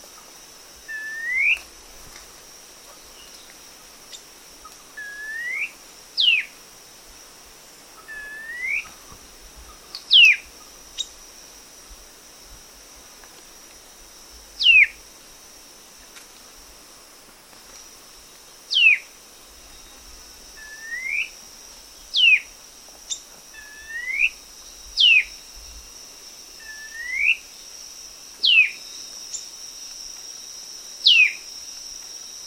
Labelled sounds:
Streaked Wren-Babbler (Gypsophila brevicaudata)